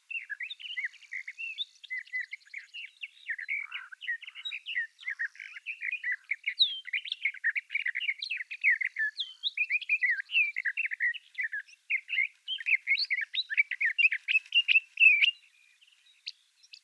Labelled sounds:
Sage Thrasher (Oreoscoptes montanus)
- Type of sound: song